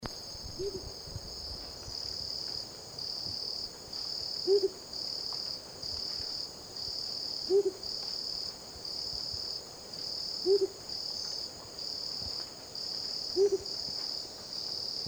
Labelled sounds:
Rufous Motmot (Baryphthengus martii)
- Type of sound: song
- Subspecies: semirufus
- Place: 20km NNE Pedro Vicente Maldonado, Imbabura, Ecuador
- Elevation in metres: 500
- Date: 1997-07-14 05:55
- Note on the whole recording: Predawn chorus. Bird on-mic was about 3m up, probably male of pair (female rarely called, but gave rolling series). Edge of pasture with second growth with height of about 6m, but near selectively logged forest